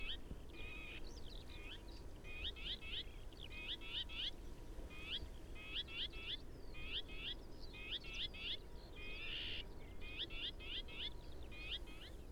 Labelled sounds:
Common Whitethroat (Curruca communis)
- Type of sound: call
- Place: Ryedale District (near West Heslerton), North Yorkshire, England, United Kingdom
- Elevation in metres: 170
- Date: 2017-05-03 06:50